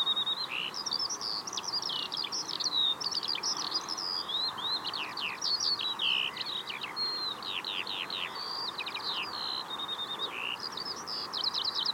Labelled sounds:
Eurasian Skylark (Alauda arvensis)
- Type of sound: song